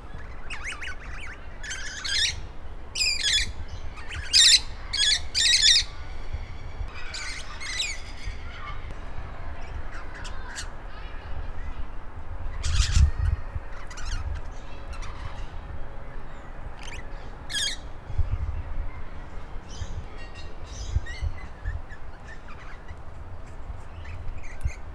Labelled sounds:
Musk Lorikeet (Glossopsitta concinna)
- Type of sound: call